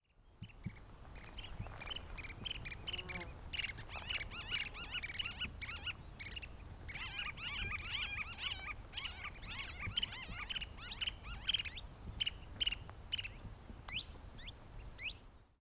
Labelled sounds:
Kentish Plover (Charadrius alexandrinus)
- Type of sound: alarm call
- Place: Jeryan Ecocentre, Uzbekistan
- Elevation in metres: 220
- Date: 2019-06-02 16:00
- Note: Mobbing calls of agitated bird flying around observer and others giving distraction display nearby. Also White-tailed Lapwing